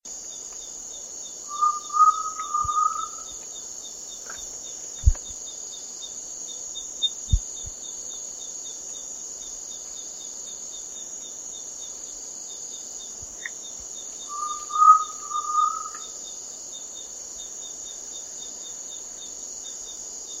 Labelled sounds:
Undulated Tinamou (Crypturellus undulatus)
- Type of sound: song
- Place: Autana, Amazonas, Venezuela
- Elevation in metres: 200
- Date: 2010-05-01 00:00